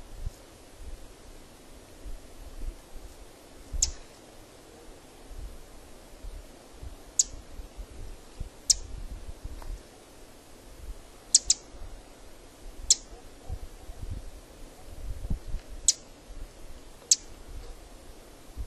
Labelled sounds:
Pacific Wren (Troglodytes pacificus)
- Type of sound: call